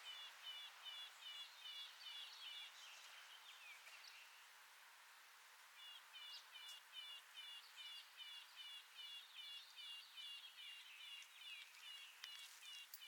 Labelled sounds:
Red-breasted Nuthatch (Sitta canadensis)